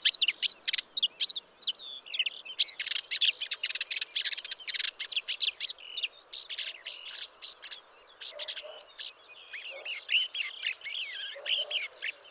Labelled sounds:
Woodchat Shrike (Lanius senator)
- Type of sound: song